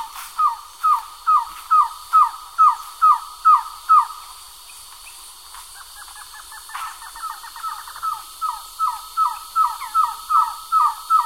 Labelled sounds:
Green-backed Trogon (Trogon viridis)
- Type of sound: song